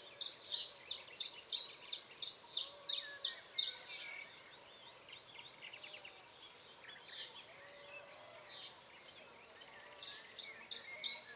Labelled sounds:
Common Chiffchaff (Phylloscopus collybita)
- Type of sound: song